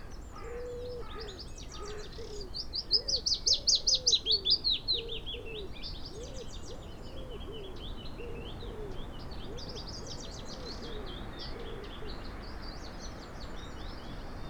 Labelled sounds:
Willow Warbler (Phylloscopus trochilus)
- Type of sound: song